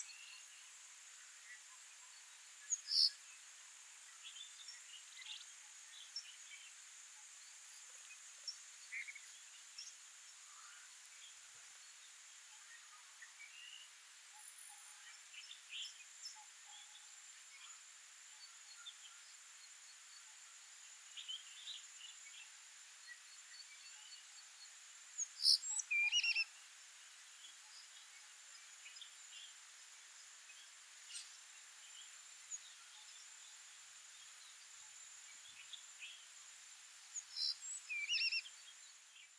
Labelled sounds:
Fiscal Flycatcher (Melaenornis silens)
- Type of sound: call
- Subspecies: silens
- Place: Darling Hills, Western Cape, South Africa
- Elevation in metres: 40
- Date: 2016-11-06 09:00